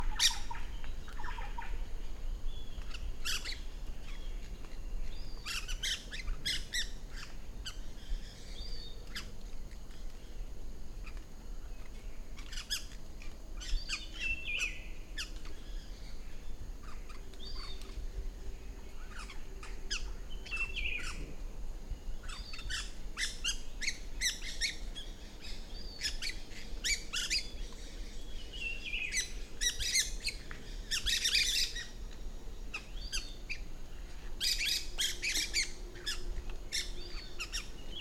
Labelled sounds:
Santarem Parakeet (Pyrrhura amazonum)
- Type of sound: call, song
- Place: Serra dos Carajás. Grota Funda road, Brazil
- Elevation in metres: 240
- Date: 2021-08-17 07:30